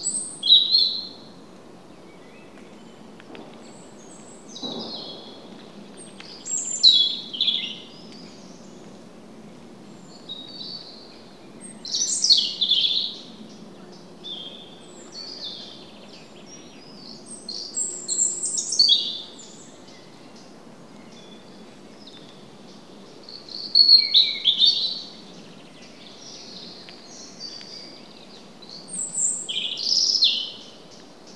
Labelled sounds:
European Robin (Erithacus rubecula)
- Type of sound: song